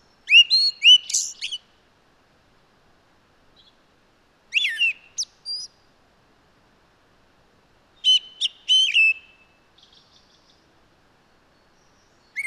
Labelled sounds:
Grey-winged Blackbird (Turdus boulboul)
- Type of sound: song